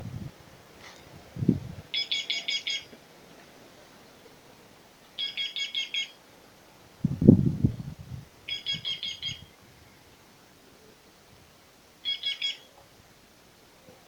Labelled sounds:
Inca Jay (Cyanocorax yncas)
- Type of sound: call
- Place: Vía la Grita a Las Porqueras, Táchira, Venezuela
- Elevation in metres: 2700
- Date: 2017-04-13 11:30